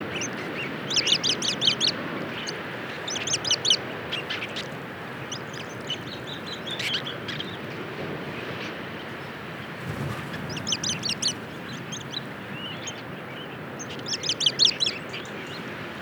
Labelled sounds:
Sanderling (Calidris alba)
- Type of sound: call, aggression
- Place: Boulmer, Northumberland, England, United Kingdom
- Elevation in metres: 0
- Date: 2022-02-09 11:00